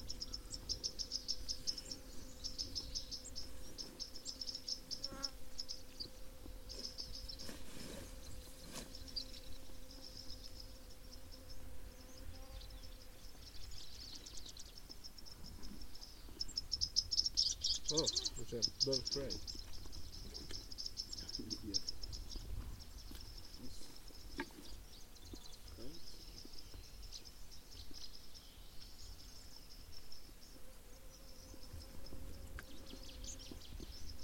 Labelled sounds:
Scarlet-tufted Sunbird (Nectarinia johnstoni)
- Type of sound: song